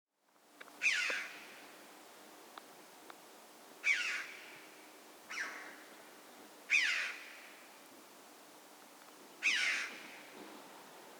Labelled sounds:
Red-billed Chough (Pyrrhocorax pyrrhocorax)
- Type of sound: flight call
- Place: Khakestar, Razavi Khorasan Province, Iran
- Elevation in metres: 1600
- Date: 2022-05-02 09:15